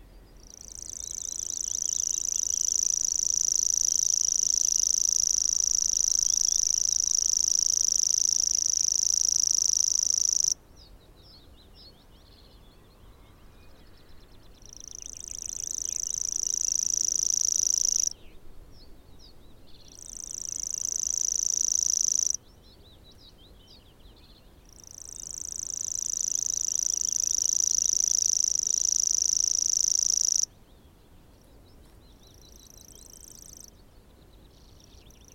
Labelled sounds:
Common Grasshopper Warbler (Locustella naevia)
- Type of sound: song